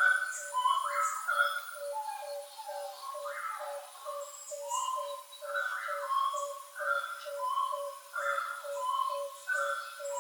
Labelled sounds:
Grey-cowled Wood Rail (Aramides cajaneus)
- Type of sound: song